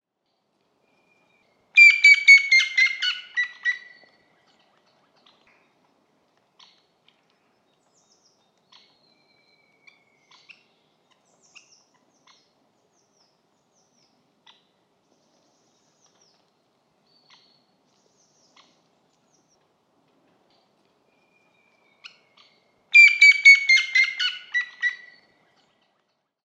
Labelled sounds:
Grey-headed Woodpecker (Picus canus)
- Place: Baggböle, Umeå, Västerbottens län, Sweden
- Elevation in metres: 10
- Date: 2024-03-03 08:00
- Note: SNR 60dB (ISO/ITU). Looped track